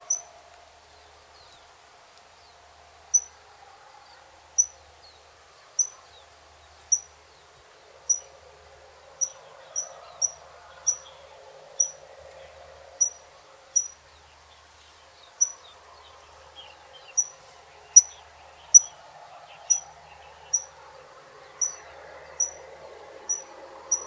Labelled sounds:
Pale-legged Leaf Warbler (Phylloscopus tenellipes)
- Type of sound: call
- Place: Happy Island, Hebei, China
- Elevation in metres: 2
- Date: 2010-09-25